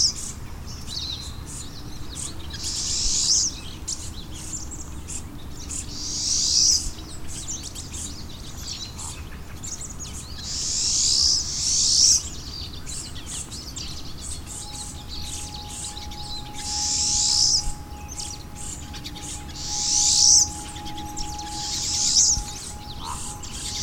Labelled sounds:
Pine Siskin (Spinus pinus)
- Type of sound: call